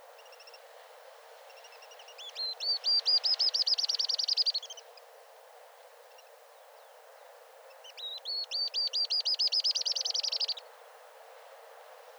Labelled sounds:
Itatiaia Spinetail (Asthenes moreirae)
- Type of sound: song